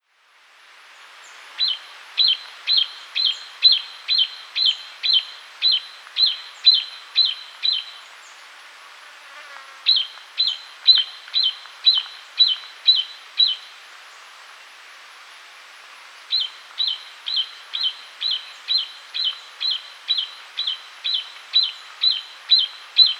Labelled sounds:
Hill Prinia (Prinia superciliaris)
- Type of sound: song
- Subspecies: erythropleura
- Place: Doi Lang West Slope, Doi Pha Hom Pok National Park, Fang, Chiang Mai, Thailand
- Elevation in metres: 1700
- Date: 2023-04-11 11:35